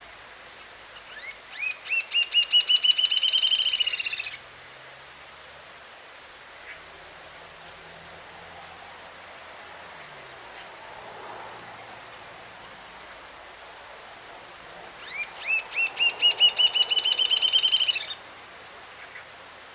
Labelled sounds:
Rufous-tailed Jacamar (Galbula ruficauda)
- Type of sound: song
- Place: Belo Vale, Minas Gerais, Brazil
- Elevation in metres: 800
- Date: 2013-04-24 13:40